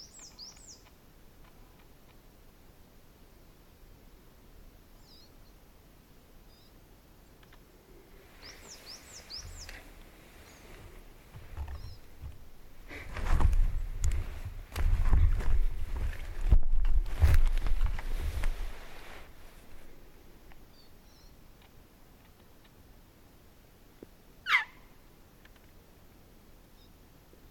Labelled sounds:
Coal Tit (Periparus ater)
- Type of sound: song